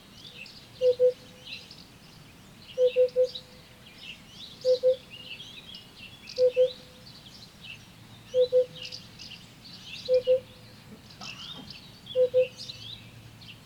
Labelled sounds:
Eurasian Hoopoe (Upupa epops)
- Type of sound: song